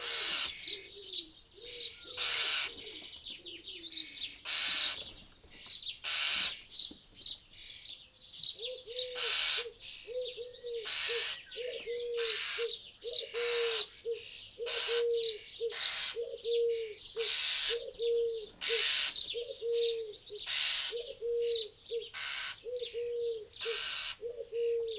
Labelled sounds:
House Sparrow (Passer domesticus)
- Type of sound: call